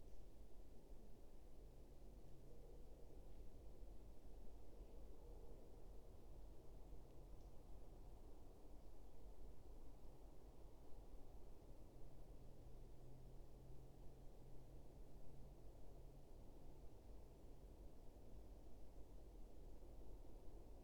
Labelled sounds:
Great Grey Owl (Strix nebulosa)
- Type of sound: song